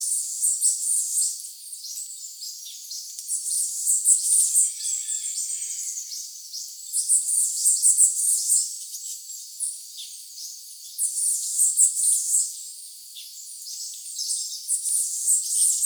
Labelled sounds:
Bananaquit (Coereba flaveola)
- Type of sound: song
- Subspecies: intermedia
- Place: Mindo, Pichincha, Ecuador
- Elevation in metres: 1200
- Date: 2012-03-19 7:00